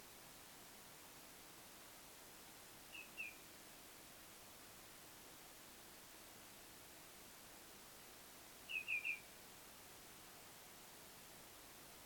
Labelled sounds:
Common Greenshank (Tringa nebularia)
- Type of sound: flight call, nocturnal flight call
- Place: Amsterdam, Amsterdam, Noord-Holland, Netherlands
- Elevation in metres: 0
- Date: 2020-09-01 04:00